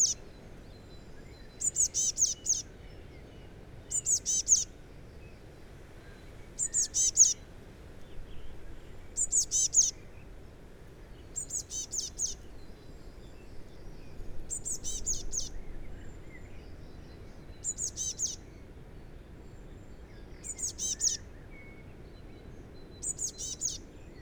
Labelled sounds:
Eurasian Blue Tit (Cyanistes caeruleus)
- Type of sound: song